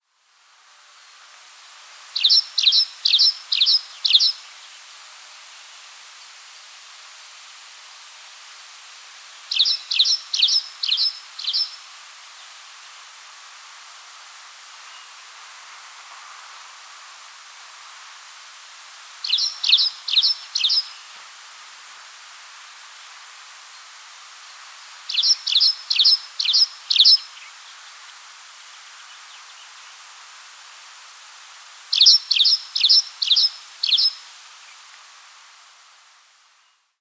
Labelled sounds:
Spanish Sparrow (Passer hispaniolensis)
- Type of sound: call
- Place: Porto Lagos, Greece
- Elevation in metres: 0
- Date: 2017-05-05 09:30